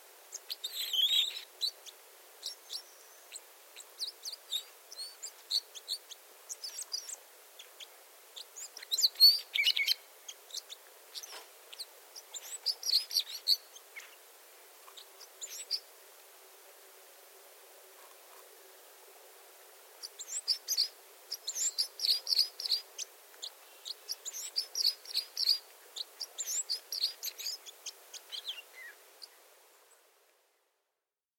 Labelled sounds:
Red Crossbill (Loxia curvirostra)